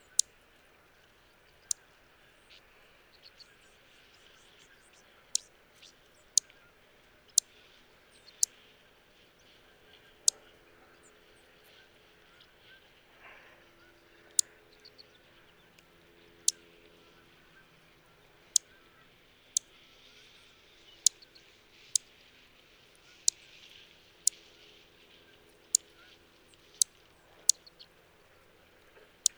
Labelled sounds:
Savannah Sparrow (Passerculus sandwichensis)
- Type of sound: call